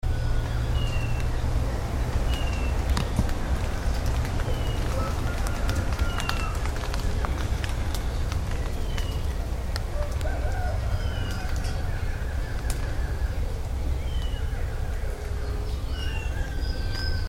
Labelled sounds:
Blue-naped Chlorophonia (Chlorophonia cyanea)
- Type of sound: song
- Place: Nazaré Paulista, São Paulo, Brazil
- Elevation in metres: 1100
- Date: 2014-09-17 06:00